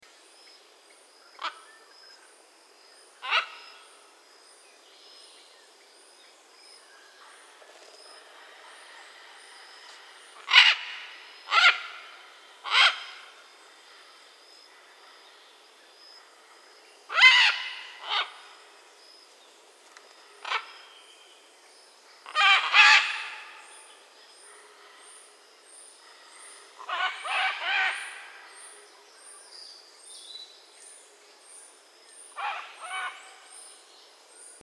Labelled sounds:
Red-and-green Macaw (Ara chloropterus)
- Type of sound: call
- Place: Rio Caura south of Maripa, Bolivar, Venezuela
- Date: 2007-01-05 07:50
- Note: first couple of calls from a pair in a tree, the rest given upon take-off